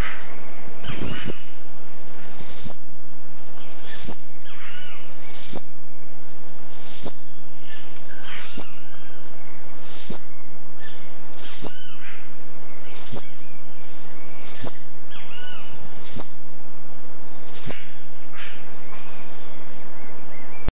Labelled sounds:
Brazilian Laniisoma (Laniisoma elegans)
- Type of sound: song